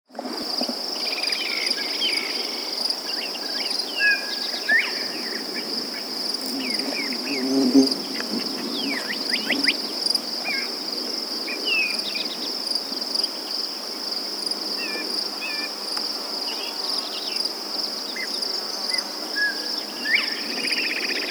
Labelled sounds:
Northern Bobwhite (Colinus virginianus)
- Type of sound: begging call, song
- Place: Garfield Township (near Fife Lake), Kalkaska County, Michigan, United States
- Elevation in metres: 380
- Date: 2017-06-04 20:30
- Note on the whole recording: Natural vocalizations from an unseen bird in brushy field with some broadleaf and coniferous trees dotted about. Unclear if this is a result of an (re)introduction attempt or a naturally-occuring bird